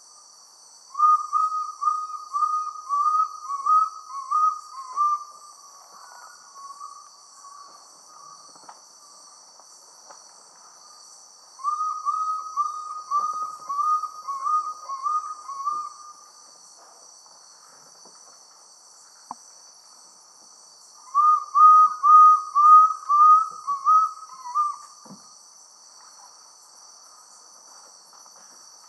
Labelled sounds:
Oriental Bay Owl (Phodilus badius)
- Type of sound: song